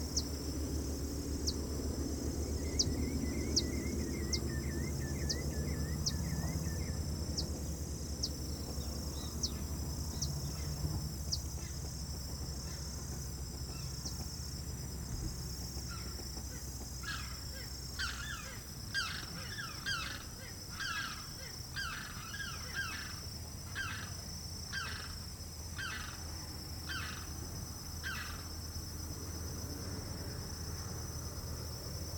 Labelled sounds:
Limpkin (Aramus guarauna)
- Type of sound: song
- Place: Victoria, Entre Ríos, Argentina
- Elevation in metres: 10
- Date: 2017-05-21 16:00